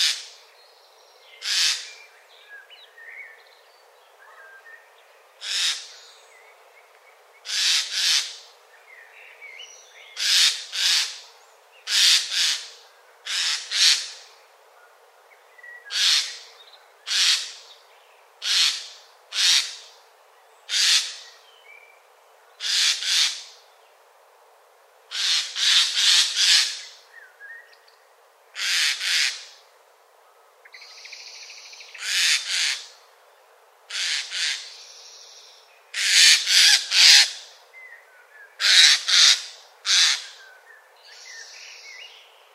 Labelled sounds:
Eurasian Jay (Garrulus glandarius)